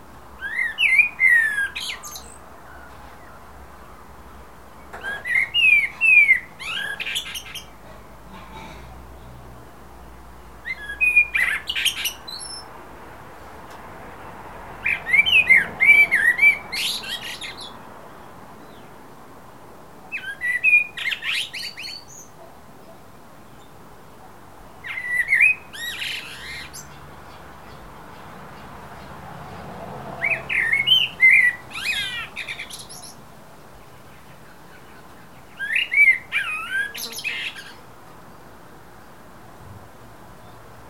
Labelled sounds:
Common Blackbird (Turdus merula)
- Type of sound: song